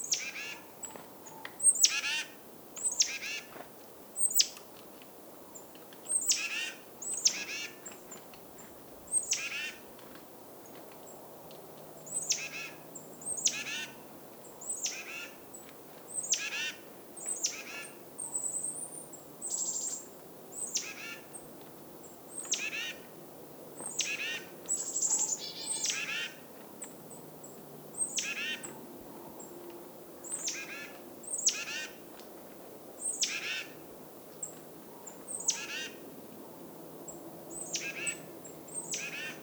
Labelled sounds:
Tufted Titmouse (Baeolophus bicolor)